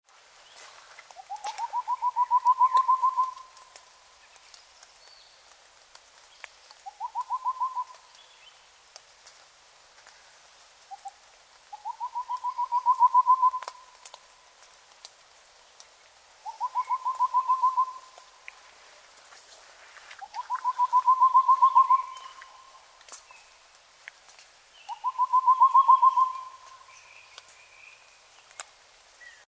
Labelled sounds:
Boreal Owl (Aegolius funereus)
- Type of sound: song
- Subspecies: funereus
- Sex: male
- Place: Gmina Białowieża (near Białowieża), Hajnówka County, Podlaskie Voivodeship, Poland
- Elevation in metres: 150
- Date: 2016-04-12 22:00